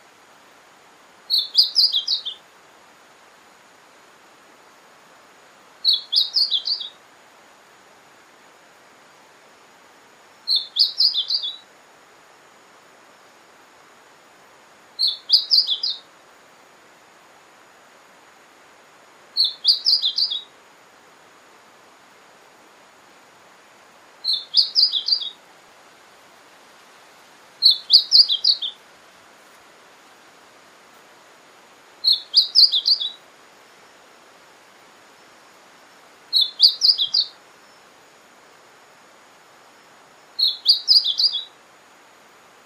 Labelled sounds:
Blackish-blue Seedeater (Amaurospiza moesta)
- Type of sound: song
- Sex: male
- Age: adult
- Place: Santa Rita do Novo Destino, Goiás, Chácara Jayrson, Brazil
- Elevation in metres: 500
- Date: 2022-04-28 7:34